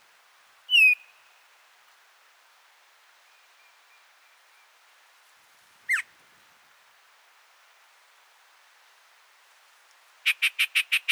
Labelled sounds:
Yellow-breasted Chat (Icteria virens)
- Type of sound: song